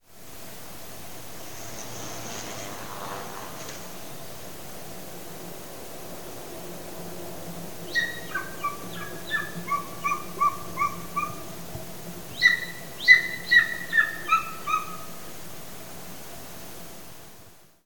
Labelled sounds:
Golden Eagle (Aquila chrysaetos)
- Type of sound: alarm call, call
- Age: adult
- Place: Arrondissement d'Ajaccio (near Évisa), Corse-du-Sud, Corsica, France
- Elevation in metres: 1400
- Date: 2022-05-20 15:30
- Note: Recorded with an SM micro, gain +18dB. A Bearded Vulture is pursuing a Golden Eagle who lands on a tree and "bark". You can hear the feathers sound. Incredible scene !